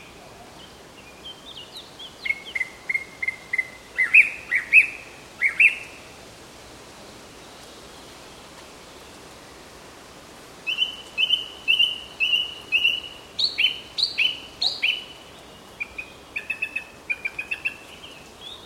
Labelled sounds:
Song Thrush (Turdus philomelos)
- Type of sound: song